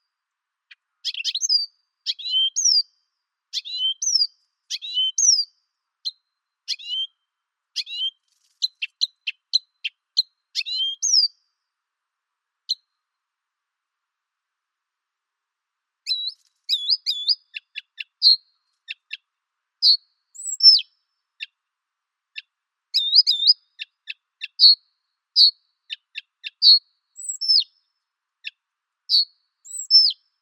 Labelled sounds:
Blyth's Reed Warbler (Acrocephalus dumetorum)
- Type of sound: song